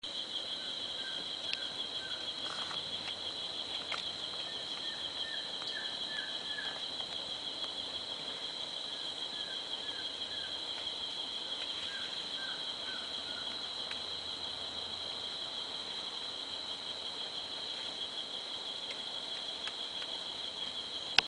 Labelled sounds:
Gorgeted Wood Quail (Odontophorus strophium)
- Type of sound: call
- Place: Municipio de Galan (Santander), Colombia
- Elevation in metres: 2010